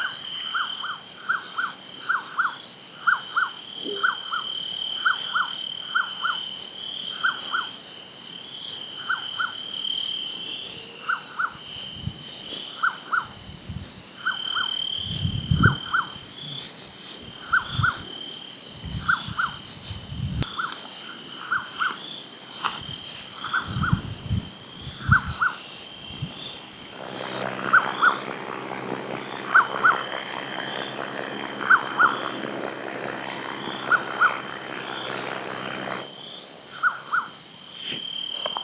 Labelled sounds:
Freckled Nightjar (Caprimulgus tristigma)
- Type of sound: call
- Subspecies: granosus
- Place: Nylstroom, Bosveld, Limpopo, South Africa
- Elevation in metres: 1400
- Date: 2013-01-25 20:45
- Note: Several birds hawking insects overhead